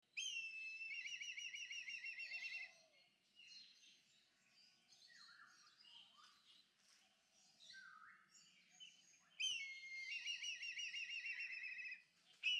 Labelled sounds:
Black Kite (Milvus migrans)
- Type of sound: call
- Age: adult
- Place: Shanghai Zoo, Shanghai Shi, China
- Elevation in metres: 10
- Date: 2022-11-10 08:00
- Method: in net